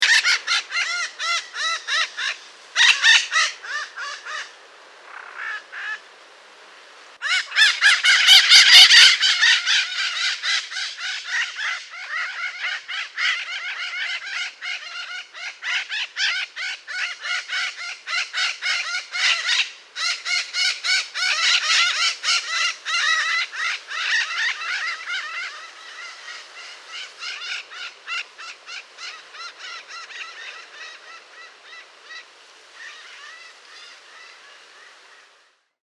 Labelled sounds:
Red-shouldered Macaw (Diopsittaca nobilis)
- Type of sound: call, call flight
- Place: AM Suriname Zanderij, Airport area
- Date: 2014-03-14